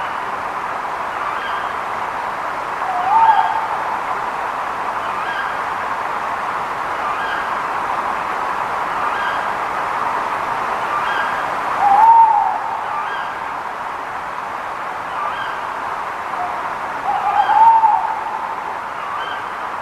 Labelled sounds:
Tawny Owl (Strix aluco)